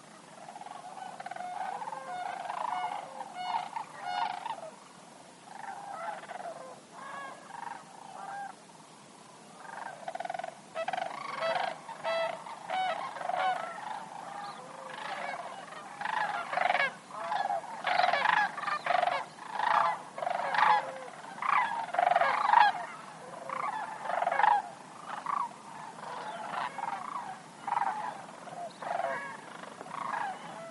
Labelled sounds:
Sandhill Crane (Antigone canadensis)
- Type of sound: call